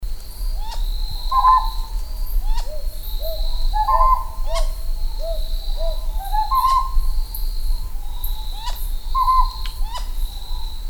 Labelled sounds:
Northern Boobook (Ninox japonica)
- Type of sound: song
- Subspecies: totogo
- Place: Wako-cho, Amami-shi, Kagoshima-ken, Japan
- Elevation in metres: 10
- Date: 2003-07-18 22:45